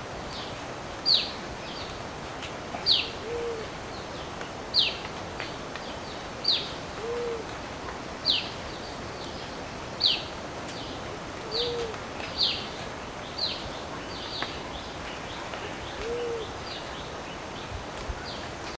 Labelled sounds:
Grey-throated White-eye (Zosterops rendovae)
- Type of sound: call